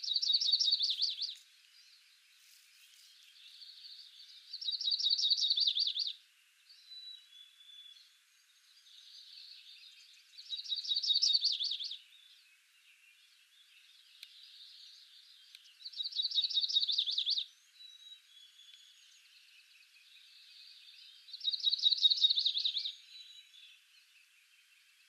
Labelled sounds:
Audubon's Warbler (Setophaga auduboni)
- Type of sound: song